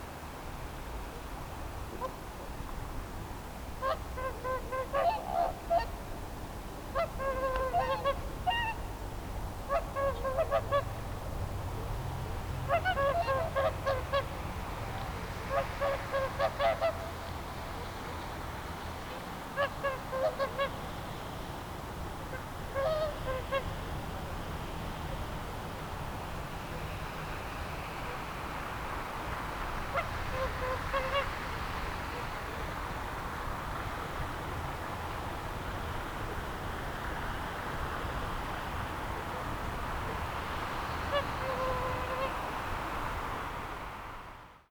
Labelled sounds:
Whooper Swan (Cygnus cygnus)
- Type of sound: call